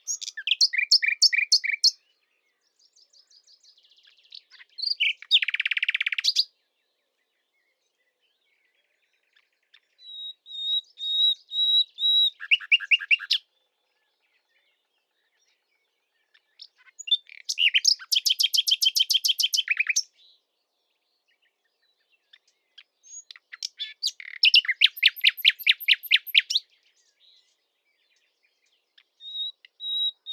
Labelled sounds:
Common Nightingale (Luscinia megarhynchos)
- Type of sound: song